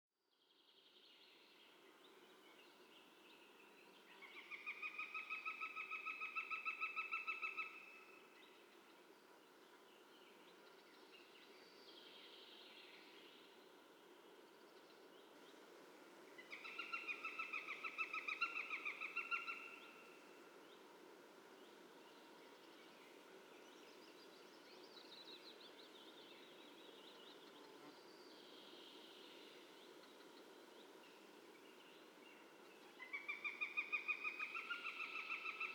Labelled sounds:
Northern Goshawk (Accipiter gentilis)
- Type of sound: call
- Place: Sätra, Undenäs, Västergötland, Sweden
- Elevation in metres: 110
- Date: 2016-06-25 00:00
- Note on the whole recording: Recorded at nest with deployed microphone Telinga PRO 6. The recording was made at the same time with XC347572 - XC347578